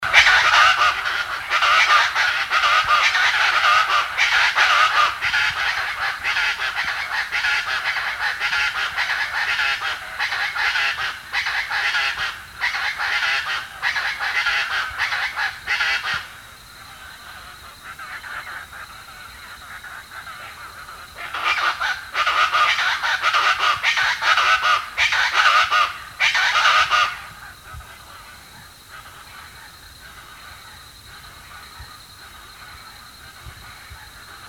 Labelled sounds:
Chaco Chachalaca (Ortalis canicollis)
- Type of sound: song
- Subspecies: canicollis
- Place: Salta: Quebrada de la Horqueta 1, Argentina
- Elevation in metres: 1021
- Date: 2017-11-18 05:35